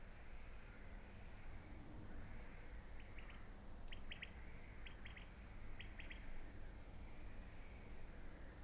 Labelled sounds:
Common Quail (Coturnix coturnix)
- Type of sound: nocturnal flight call
- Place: Fontaine-le-Comte, Vienne, Nouvelle-Aquitaine, France
- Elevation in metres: 140
- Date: 2020-04-22 22:53